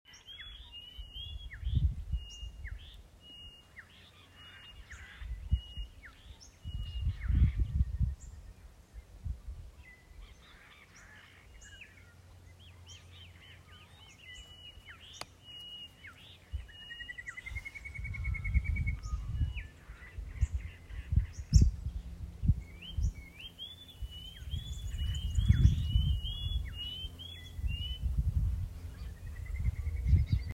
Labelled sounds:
Painted Honeyeater (Grantiella picta)
- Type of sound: song
- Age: adult
- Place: Glenalbyn, Loddon Shire, Victoria, Australia
- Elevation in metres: 400
- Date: 2022-11-17 09:45
- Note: A bird calling from small trees near an active nest